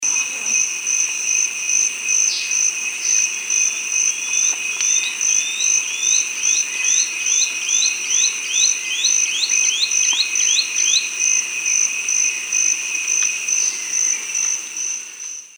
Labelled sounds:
Plain-throated Antwren (Isleria hauxwelli)
- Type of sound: song
- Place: Reserva Extrativista Alto Juruá. Pedra Pintada, Brazil
- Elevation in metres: 230
- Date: 1999-09-18 10:55